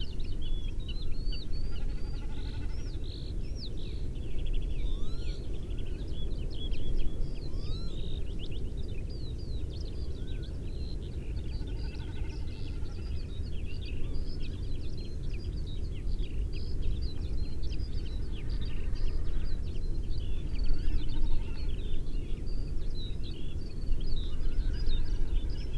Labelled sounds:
Common Snipe (Gallinago gallinago)